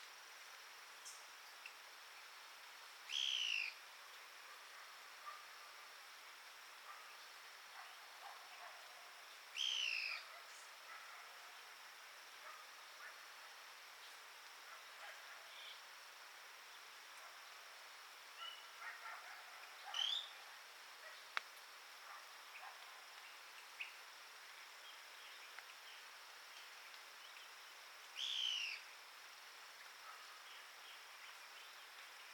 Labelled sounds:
Yungas Tody-Tyrant (Hemitriccus spodiops)
- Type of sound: call, song
- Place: Apolo (near Santa Cruz), Franz Tamayo, Departamento de La Paz, Bolivia
- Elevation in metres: 1650
- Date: 2021-12-06 16:24
- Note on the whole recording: calling in area with some second growth trees and some dense bamboo undergrowth